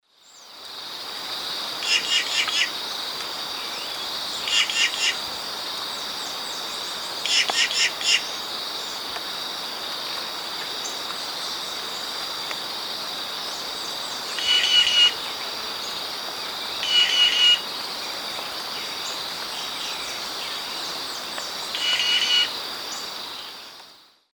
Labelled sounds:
Inca Jay (Cyanocorax yncas)
- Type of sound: call
- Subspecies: longirostris
- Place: Zamora-Chinchipe: Río Mayo, Ecuador
- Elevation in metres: 700